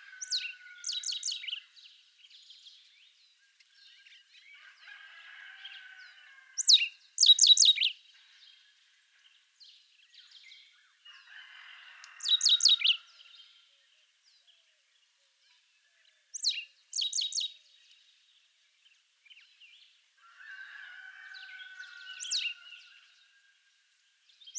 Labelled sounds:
Rusty Sparrow (Aimophila rufescens)
- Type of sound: song